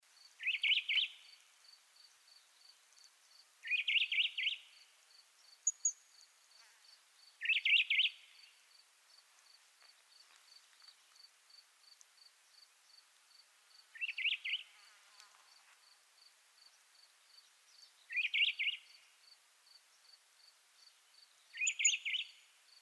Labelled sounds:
Crissal Thrasher (Toxostoma crissale)
- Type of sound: call
- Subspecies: crissale
- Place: Round Valley, Chiricahua Mountains, Cochise Co., Arizona, United States
- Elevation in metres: 1300
- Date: 2010-07-23 07:31